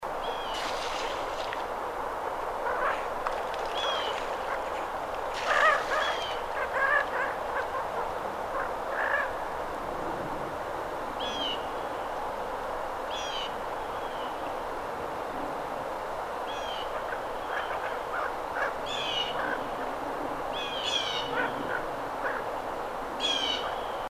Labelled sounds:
Bufflehead (Bucephala albeola)
- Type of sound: call
- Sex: female
- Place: Valley Forge National Historic Park (near Phoenixville), Montgomery, Pennsylvania, United States
- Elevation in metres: 20
- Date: 2014-02-23 15:30
- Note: being chased by males